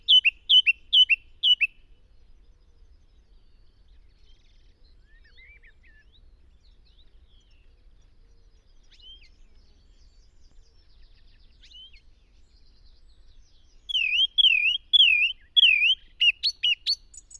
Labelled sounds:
Song Thrush (Turdus philomelos)
- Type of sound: song
- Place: Ryedale District (near Helperthorpe), North Yorkshire, England, United Kingdom
- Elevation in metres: 80
- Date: 2017-06-02 08:06